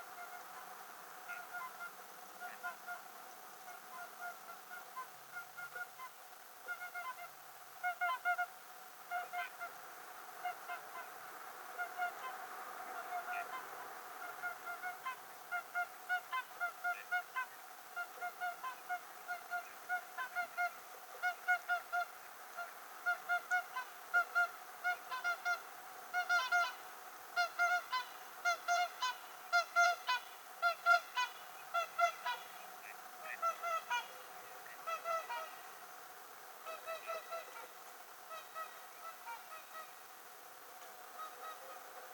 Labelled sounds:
Whooper Swan (Cygnus cygnus)
- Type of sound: call, flight call
- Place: Tacumshin Lake (East End), County Wexford, Ireland
- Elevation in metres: 0
- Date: 2024-01-07 19:30
- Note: Nocturnal. Flock passing over mike